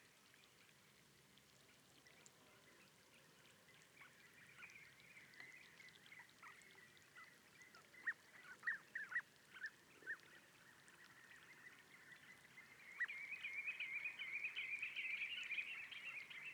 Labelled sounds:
Common Ringed Plover (Charadrius hiaticula)